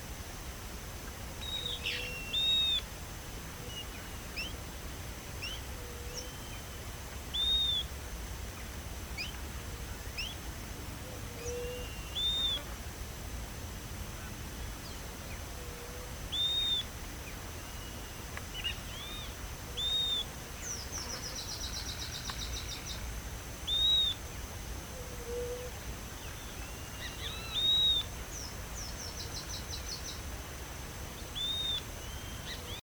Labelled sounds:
Southern Beardless Tyrannulet (Camptostoma obsoletum)